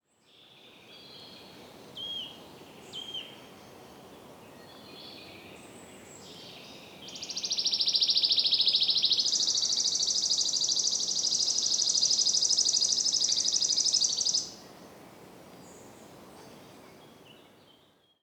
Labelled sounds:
Wood Warbler (Phylloscopus sibilatrix)
- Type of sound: call, song
- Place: Tychy, Tychy, Śląskie, Poland
- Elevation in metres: 300
- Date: 2021-05-24 20:00
- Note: Probably the same bird as XC651557. Deciduous forest, ME 66, Tascam DR-100 MK III